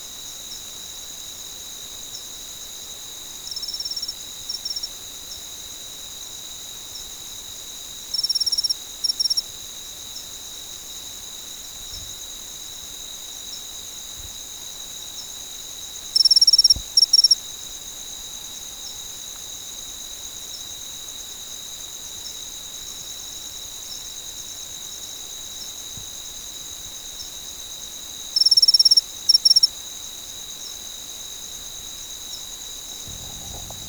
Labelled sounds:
Ectatoderus guichardi
- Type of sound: calling song
- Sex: male
- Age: adult
- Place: Socotra, Wadi Ayhaft, Yemen
- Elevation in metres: 260
- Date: 2010-10-26 20:19
- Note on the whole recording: RecRF10097; Specimen lost during a loan